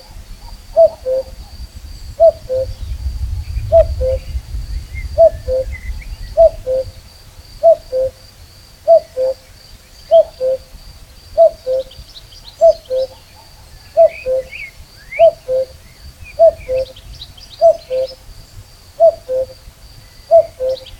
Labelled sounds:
Common Cuckoo (Cuculus canorus)
- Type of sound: song